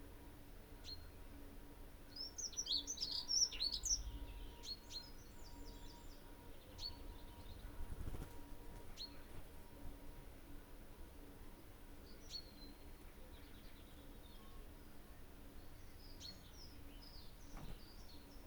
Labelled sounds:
Dunnock (Prunella modularis)
- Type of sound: song